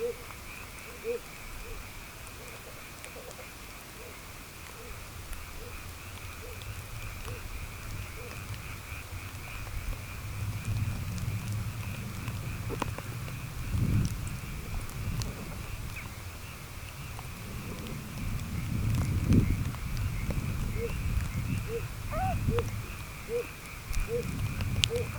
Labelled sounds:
Von Schrenck's Bittern (Ixobrychus eurhythmus)
- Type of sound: song